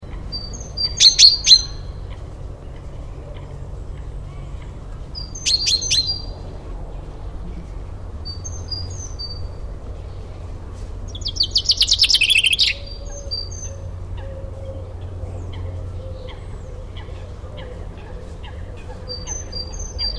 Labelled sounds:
Common Chaffinch (Fringilla coelebs)
- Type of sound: call, song
- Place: Sirmione, Provincia di Brescia, Lombardia, Italy
- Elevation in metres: 69
- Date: 2016-02-13 16:45